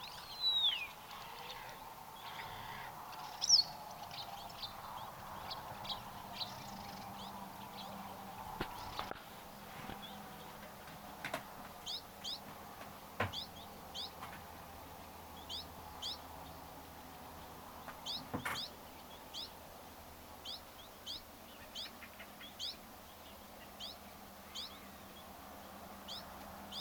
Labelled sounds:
Red-billed Firefinch (Lagonosticta senegala)
- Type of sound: call
- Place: Armika along Vetriver, Wesselsbron, Free State, South Africa
- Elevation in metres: 1300
- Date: 2018-06-22 08:30